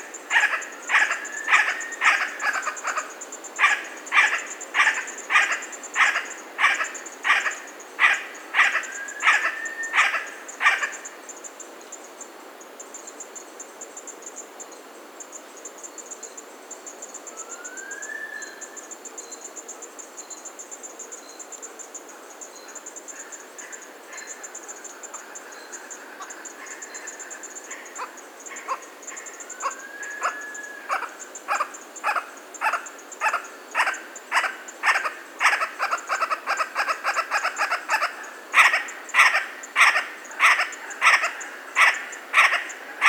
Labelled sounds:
Green-backed Kingfisher (Actenoides monachus)